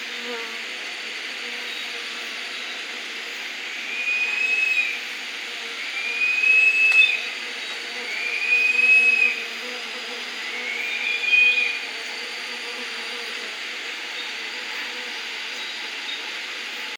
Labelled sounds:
Crested Partridge (Rollulus rouloul)
- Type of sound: song